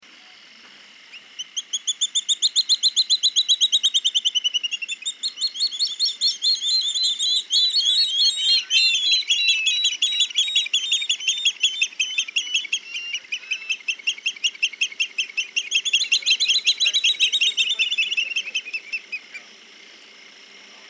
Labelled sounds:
Water Thick-knee (Burhinus vermiculatus)
- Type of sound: song
- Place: Mjejane Private Game Reserve, Hectorspruit, Mpumalanga, South Africa
- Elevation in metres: 220
- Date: 2017-07-04 19:30
- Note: Small group calling from the shores of a dam at dusk